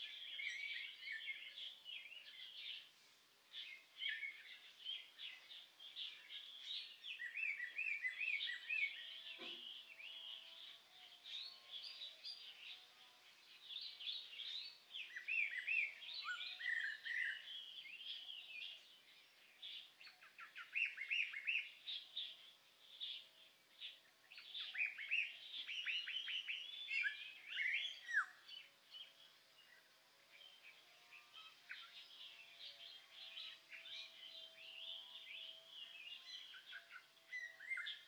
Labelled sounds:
Chinese Blackbird (Turdus mandarinus)
- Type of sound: song